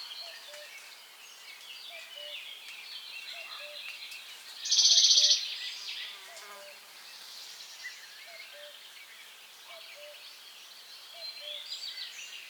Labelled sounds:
Western Bonelli's Warbler (Phylloscopus bonelli)
- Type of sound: song